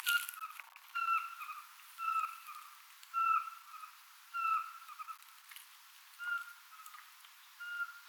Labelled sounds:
Eurasian Pygmy Owl (Glaucidium passerinum)
- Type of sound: song
- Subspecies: passerinum
- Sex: male
- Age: adult
- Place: Soltau-Fallingbostel (near Neuenkirchen), Niedersachsen, Germany
- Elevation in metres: 80
- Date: 2019-03-02 18:32
- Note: Hi-Pass-Filter 1000